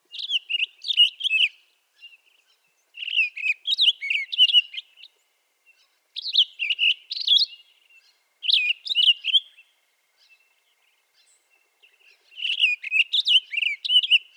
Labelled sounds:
Townsend's Solitaire (Myadestes townsendi)